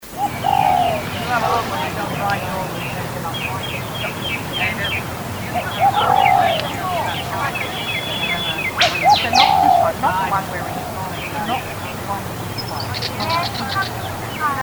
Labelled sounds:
Spotted Dove (Spilopelia chinensis)
- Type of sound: song
- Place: Hawkesbury, New South Wales, Australia
- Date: 2007-07-29
- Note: En Australia la especie es introducida, tanto las subespecies tigrina como chinensis, y la mayoría son h´bridos de ambas